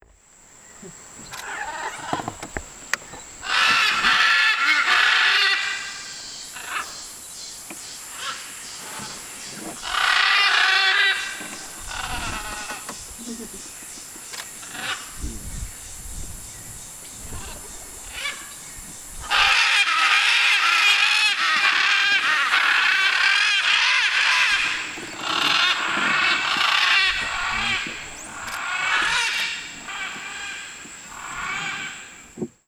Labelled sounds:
Blue-and-yellow Macaw (Ara ararauna)
- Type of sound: call
- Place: Kabalebo, Kabalebo, Sipaliwini, Suriname
- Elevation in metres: 100
- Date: 2023-02-22 14:00